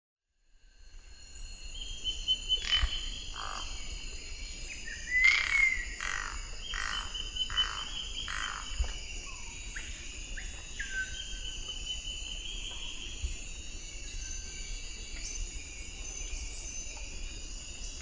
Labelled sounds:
Guianan Toucanet (Selenidera piperivora)
- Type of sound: call
- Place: Belvédère Montagne de Kaw - Roura, French Guiana
- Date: 2010-05-05 06:36